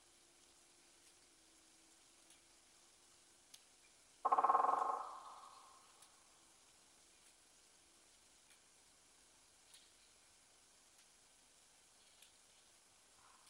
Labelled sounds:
Great Spotted Woodpecker (Dendrocopos major)